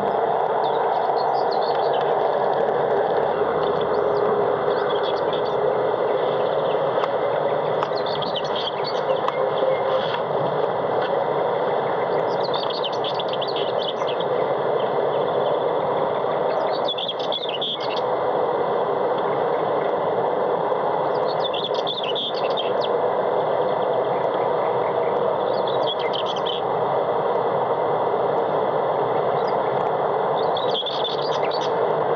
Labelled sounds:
Common Whitethroat (Curruca communis)
- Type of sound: song